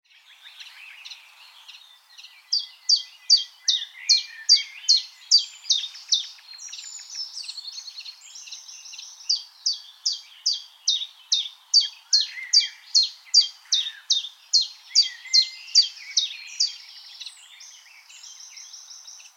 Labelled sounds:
Common Chiffchaff (Phylloscopus collybita)
- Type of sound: song
- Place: K85-Fp10, Meijendel, Wassenaar, ZH, Netherlands
- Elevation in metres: 3
- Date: 2014-05-23 05:30